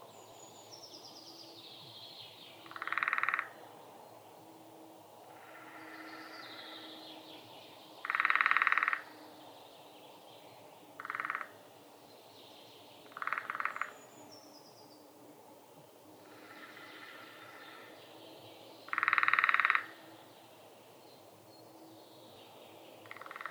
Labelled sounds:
Lesser Spotted Woodpecker (Dryobates minor)
- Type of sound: drumming